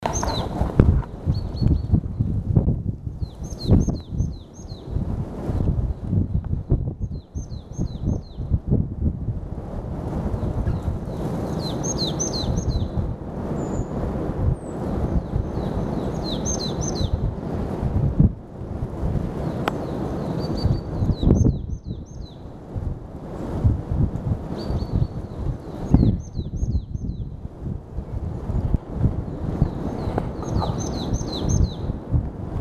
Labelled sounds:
Marsh Tit (Poecile palustris)
- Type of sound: song
- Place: Mykolaivs'kyi district, L'vivs'ka oblast, Ukraine
- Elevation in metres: 320
- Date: 2019-03-11 15:00